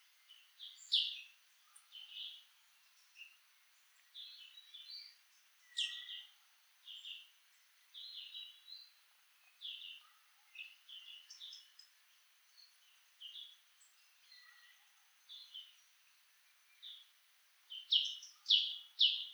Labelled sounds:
Black-headed Bulbul (Brachypodius melanocephalos)
- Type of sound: call